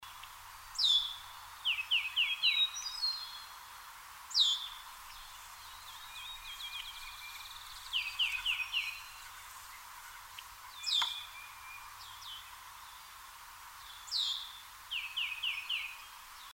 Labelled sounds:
Red-winged Blackbird (Agelaius phoeniceus)
- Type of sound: alarm call
- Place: Hisle Park, United States
- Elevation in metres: 300
- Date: 2015-04-16